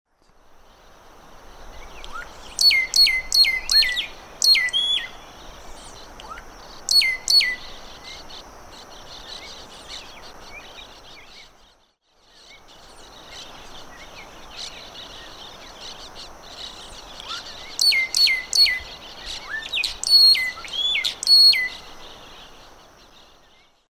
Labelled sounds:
Scrub Blackbird (Dives warczewiczi)
- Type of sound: duet
- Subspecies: warczewiczi
- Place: Loja: Reserva Jorupe ca. 4 km E Macará, Ecuador
- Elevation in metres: 600